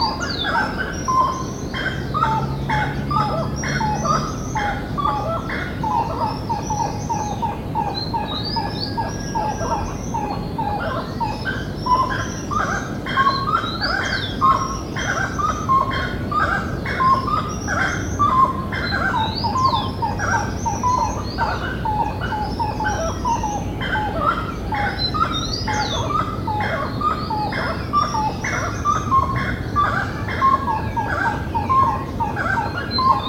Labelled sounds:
Grey-cowled Wood Rail (Aramides cajaneus)
- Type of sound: duet